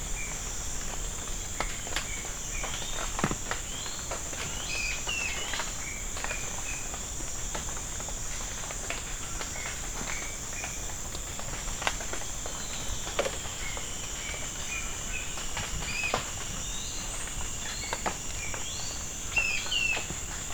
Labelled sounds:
Peruvian Warbling Antbird (Hypocnemis peruviana)
- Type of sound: song